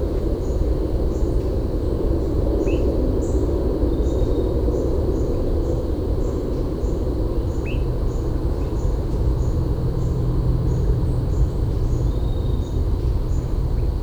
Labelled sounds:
Swainson's Thrush (Catharus ustulatus)
- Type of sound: nocturnal flight call
- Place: Elkins Park, PA, United States
- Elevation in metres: 60
- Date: 2012-09-30 06:35